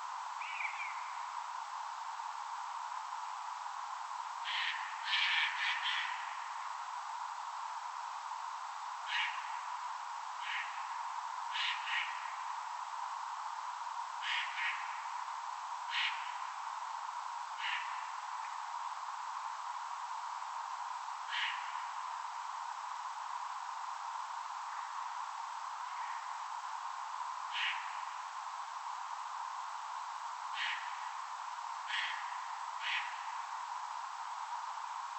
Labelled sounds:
Eurasian Jay (Garrulus glandarius)
- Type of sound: call